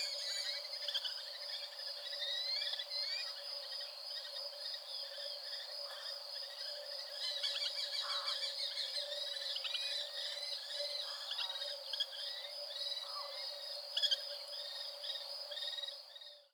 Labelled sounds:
Red-footed Falcon (Falco vespertinus)